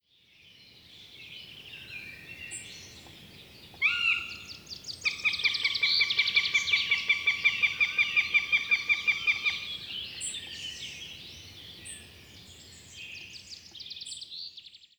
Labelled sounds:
Northern Goshawk (Accipiter gentilis)
- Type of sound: call, chattering call, wailing call
- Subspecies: gentilis
- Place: Naturpark Stromberg-Heuchelberg, Baden-Württemberg, Germany
- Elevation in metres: 400
- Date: 2020-05-31 05:24